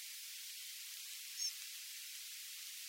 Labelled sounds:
Spotted Flycatcher (Muscicapa striata)
- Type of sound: nocturnal flight call
- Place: Bremerhaven, Bremen, Germany
- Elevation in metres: 10
- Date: 2021-05-12 02:30